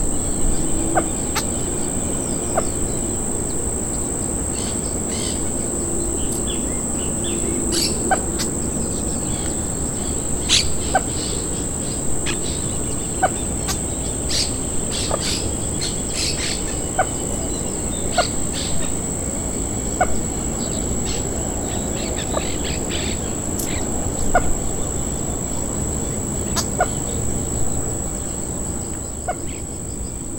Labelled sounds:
Wren-like Rushbird (Phleocryptes melanops)
- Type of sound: call
- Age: adult
- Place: Bosque de los Constituyentes, Rosario, Argentina
- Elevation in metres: 20
- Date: 2024-03-02 08:50
- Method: in the hand
- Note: Dos ejemplares realizando llamadas en la vegetación acuática del bañado a centímetros del nivel del agua. Vocalizan en los segundos: (0:01 / 0:09 / 0:13 / 0:26 ). Acompaña la grabación las llamadas de Gallinula galeata. Two specimens making calls in the aquatic vegetation of the wetland. They vocalize in seconds: (0:01 / 0:09 / 0:13 / 0:26 ). The recording is accompanied by the calls of Gallinula galeata